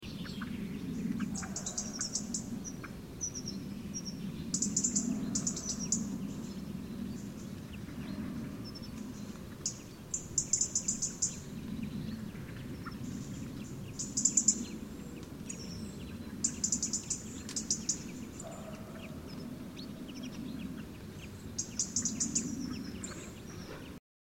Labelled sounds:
European Robin (Erithacus rubecula)
- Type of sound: call
- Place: Brénod, Ain, Auvergne-Rhône-Alpes, France
- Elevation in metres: 950
- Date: 2018-10-13 08:00